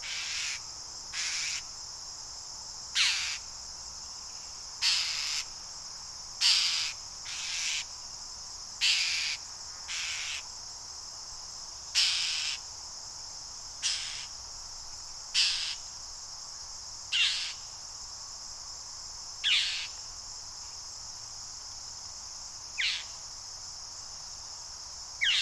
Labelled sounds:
Northern Mockingbird (Mimus polyglottos)
- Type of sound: alarm call